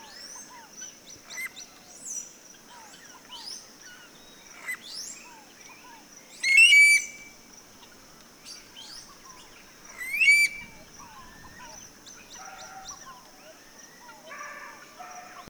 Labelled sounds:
Guira Cuckoo (Guira guira)
- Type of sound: alarme